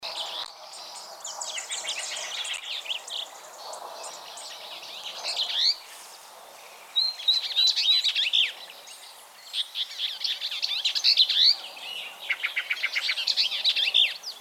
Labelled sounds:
Bell's Vireo (Vireo bellii)
- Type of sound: song
- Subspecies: pusillus
- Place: Hidden Valley Nature Center, Riverside, Riverside County, California, United States
- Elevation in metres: 220
- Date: 1999-04-23 09:05